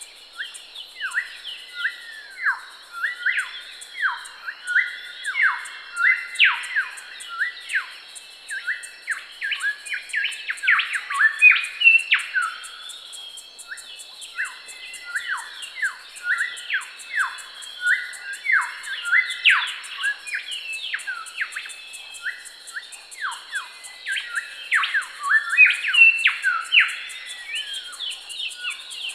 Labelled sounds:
Oriole Whistler (Pachycephala orioloides)
- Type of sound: song